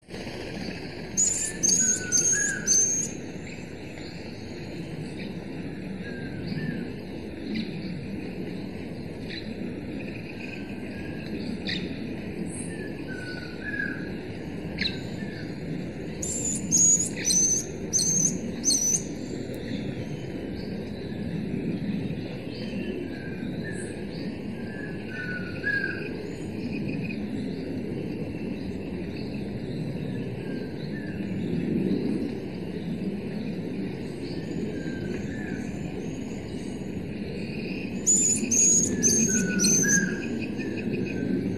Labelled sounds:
White-tailed Tyrannulet (Mecocerculus poecilocercus)
- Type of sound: call
- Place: Bellavista, Pichincha, Ecuador
- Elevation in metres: 2300
- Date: 2013-03-05 09:30